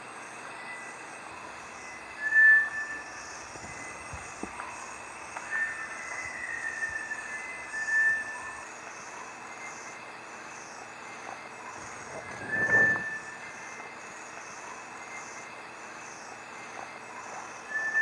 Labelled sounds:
Bartlett's Tinamou (Crypturellus bartletti)